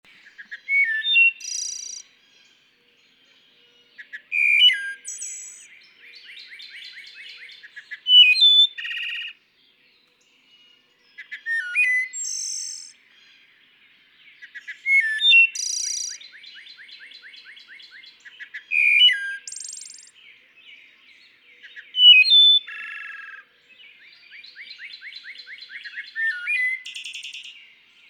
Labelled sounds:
Wood Thrush (Hylocichla mustelina)
- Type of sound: dawn song
- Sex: male
- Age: adult
- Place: Lowden-Miller State Forest, Ogle County, Illinois, United States
- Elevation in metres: 240
- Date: 2022-05-07 05:16
- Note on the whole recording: Singing from the same perch approximately six meters above ground